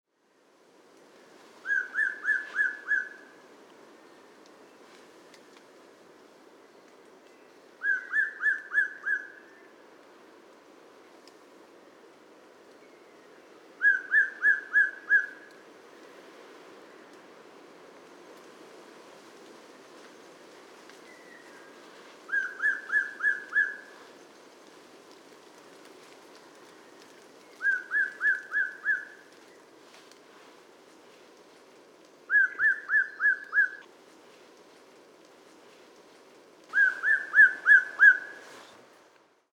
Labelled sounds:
Coquerel's Coua (Coua coquereli)
- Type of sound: song
- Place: Zombitse NP, Toliara Prov., Madagascar
- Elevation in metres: 800
- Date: 2015-11-04 06:22